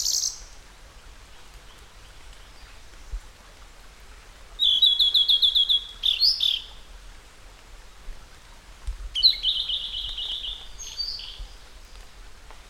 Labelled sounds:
Blue-and-white Flycatcher (Cyanoptila cyanomelana)
- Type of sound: song